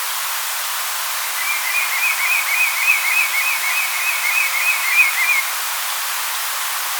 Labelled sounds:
Common Redshank (Tringa totanus)
- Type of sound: flight call
- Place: Amersfoort, Amersfoort, Utrecht, Netherlands
- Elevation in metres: 10
- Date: 2017-04-03 02:35